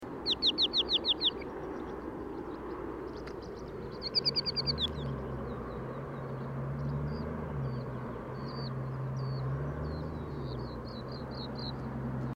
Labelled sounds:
Rufous-capped Lark (Calandrella eremica)
- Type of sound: song
- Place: شرمة, أبهــــا, منطقة عسير, Saudi Arabia
- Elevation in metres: 2500
- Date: 2022-08-18 19:00